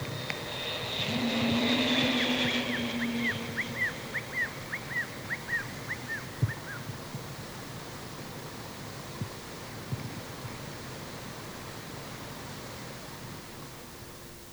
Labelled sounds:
Jameson's Snipe (Gallinago jamesoni)
- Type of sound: song